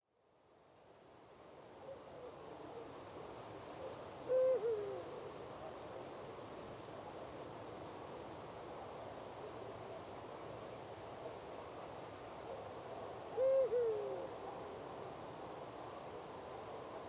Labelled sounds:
Eurasian Eagle-Owl (Bubo bubo)
- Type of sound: song
- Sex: female
- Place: Upper Vistula Valley, Poland
- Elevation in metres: 220
- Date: 2021-02-03 19:48